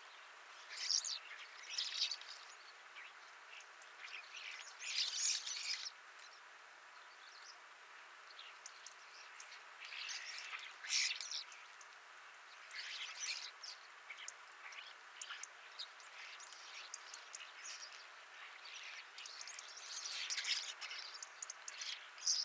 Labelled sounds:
Common Starling (Sturnus vulgaris)